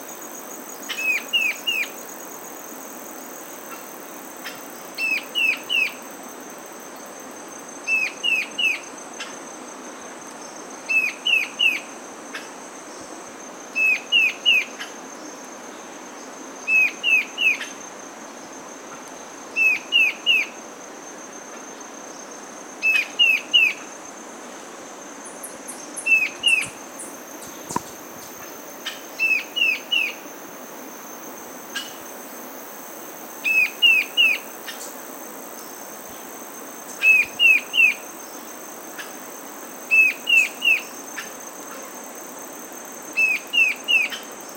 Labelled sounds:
Peruvian Warbling Antbird (Hypocnemis peruviana)
- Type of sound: call